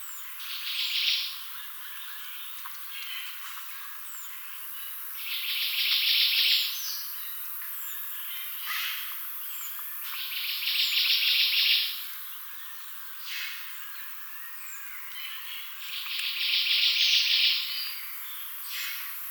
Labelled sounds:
Evergreen Forest Warbler (Bradypterus lopezi)
- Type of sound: song
- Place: Vikongwa camp and general area, Ndundulu, Udzungwa Mts, Tanzania
- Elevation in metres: 1575
- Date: 2018-11-04 15:37